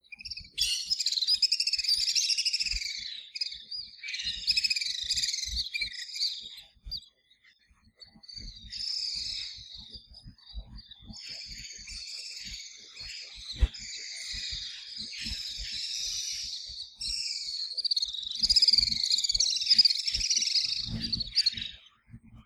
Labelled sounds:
House Swift (Apus nipalensis)
- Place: Kuching International Airport, Kuching, Sarawak, Malaysia
- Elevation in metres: 10
- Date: 2012-08-31
- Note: Calls recorded from a group of over 100 House Swift roosting at Kuching International Airport, Sarawak